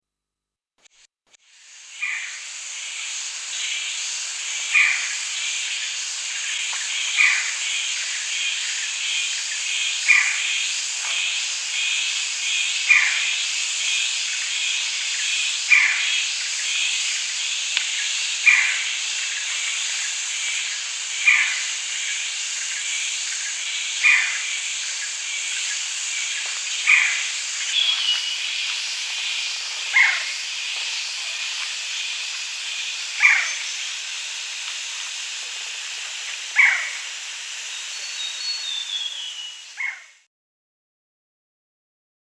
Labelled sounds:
Bornean Banded Pitta (Hydrornis schwaneri)
- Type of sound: call
- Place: Danum Valley, Sabah, Borneo, Malaysia
- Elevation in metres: 280